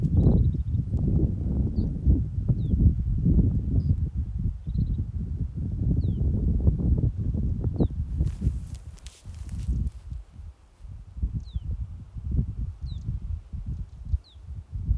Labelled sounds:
Snow Bunting (Plectrophenax nivalis)
- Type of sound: flight call
- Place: Biggings, Shetland Islands, Scotland, United Kingdom
- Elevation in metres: 0
- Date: 2023-10-04 12:30